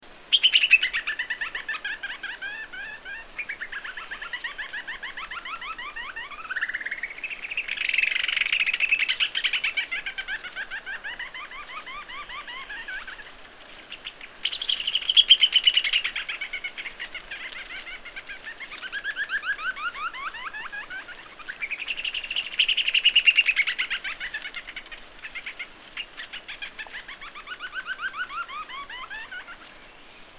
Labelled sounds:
Amazonian Barred Woodcreeper (Dendrocolaptes certhia)
- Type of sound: call
- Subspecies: radiolatus
- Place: Miazi, Zamora-Chinchipe, Ecuador
- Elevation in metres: 950
- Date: 2011-08-15 08:00
- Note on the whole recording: natural vocalization; calls from a bird agitated for unknown reasons